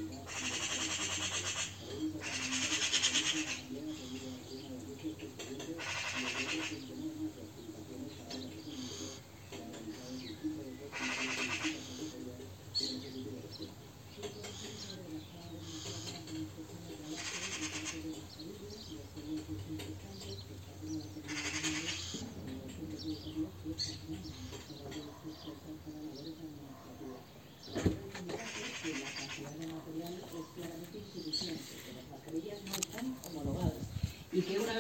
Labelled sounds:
Eurasian Magpie (Pica pica)
- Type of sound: call